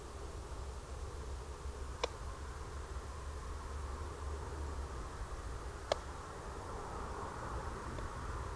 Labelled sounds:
Long-eared Owl (Asio otus)
- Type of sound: Wing-clapping
- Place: Tjele, Viborg Municipality, Central Denmark Region, Denmark
- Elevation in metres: 10
- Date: 2024-03-31 21:30